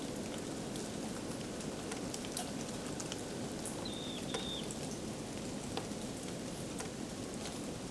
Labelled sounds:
Dunlin (Calidris alpina)
- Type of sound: flight call
- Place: Moeskroen, Henegouwen, Waals Gewest, Belgium
- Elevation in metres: 30
- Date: 2020-04-05 01:17